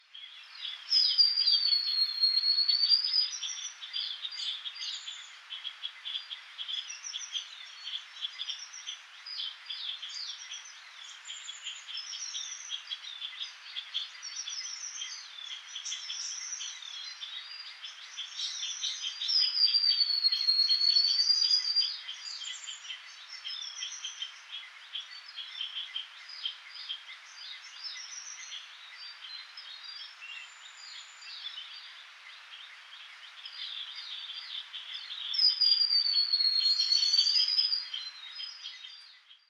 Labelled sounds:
Grey-throated Babbler (Stachyris nigriceps)
- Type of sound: song
- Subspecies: yunnanensis
- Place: Nam Kat Yorla Pa (waterfall road), Oudomxay, Laos
- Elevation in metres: 800
- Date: 2023-04-01 06:30